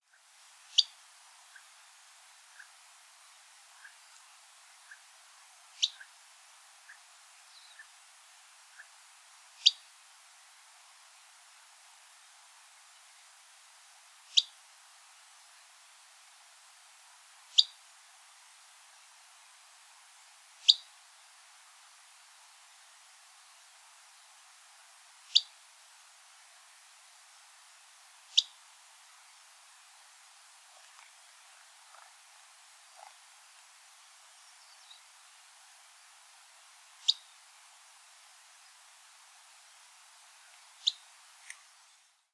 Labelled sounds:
American Grey Flycatcher (Empidonax wrightii)
- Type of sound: call
- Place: Goshen, Bingham County, Idaho, United States
- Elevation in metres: 1730
- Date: 2011-06-10 20:04
- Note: Natural calls, natural interval